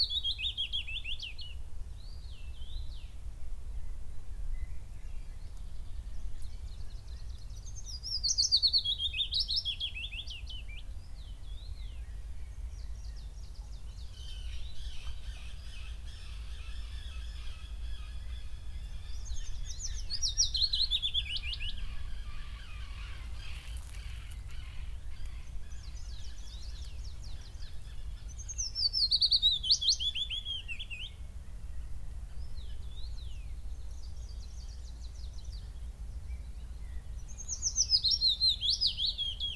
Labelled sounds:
Willow Warbler (Phylloscopus trochilus)
- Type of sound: song